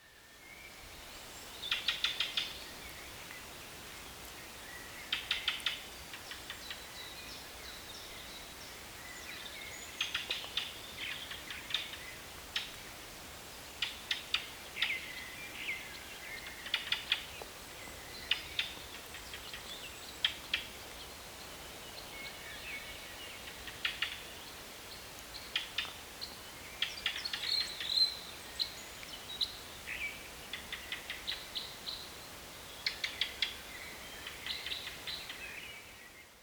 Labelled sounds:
Ring Ouzel (Turdus torquatus)
- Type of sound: alarm call
- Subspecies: alpestris
- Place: Haut-Jura, Gex, Ain, France
- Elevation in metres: 1450
- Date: 2014-05-23 11:00
- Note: Pair alarming, probably young around; another Ring Ouzel sings in the distance